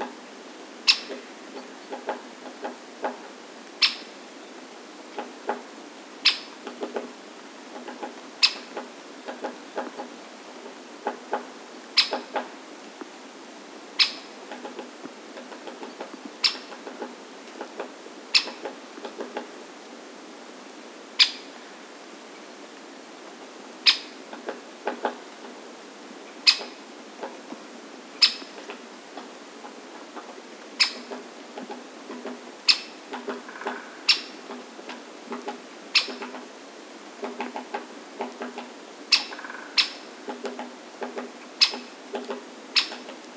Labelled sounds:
Great Spotted Woodpecker (Dendrocopos major)
- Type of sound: call